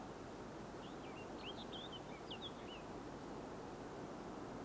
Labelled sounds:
Eurasian Blackcap (Sylvia atricapilla)
- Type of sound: call, flight call, nocturnal flight call
- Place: Filey, North Yorkshire, England, United Kingdom
- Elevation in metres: 50
- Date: 2023-04-23 02:21
- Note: Another example of Blackcap NFC from a site which is unquestionably habitat-free (all concrete and clay!) - peak time here for Blackcaps going over the chimney here in the middle of town, as we've discovered in recent years